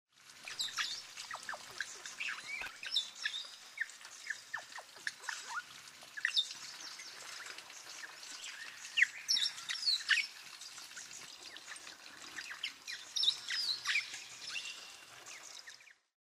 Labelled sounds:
Red-bellied Grackle (Hypopyrrhus pyrohypogaster)